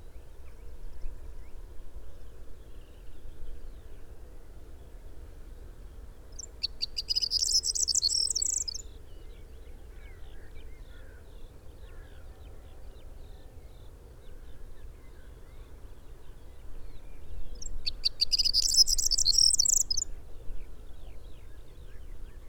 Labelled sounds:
Corn Bunting (Emberiza calandra)
- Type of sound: song